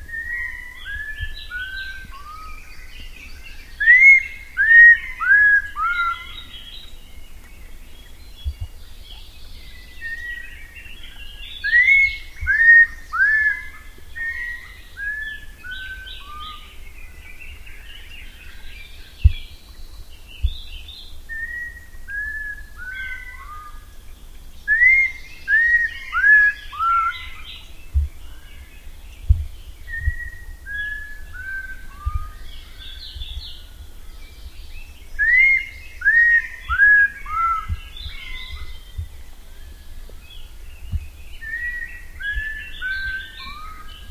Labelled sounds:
Spotted Laughingthrush (Ianthocincla ocellata)
- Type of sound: song